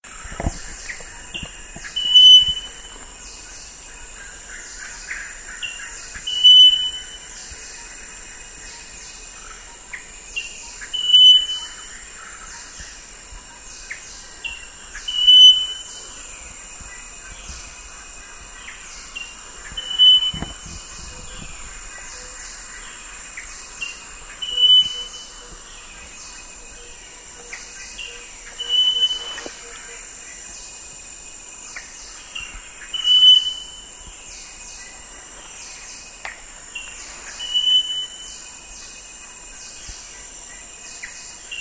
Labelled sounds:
Blackcap Illadopsis (Illadopsis cleaveri)
- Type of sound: song
- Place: Ankasa Game Reserve, Ghana
- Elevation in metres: 80
- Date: 2013-09-13 15:40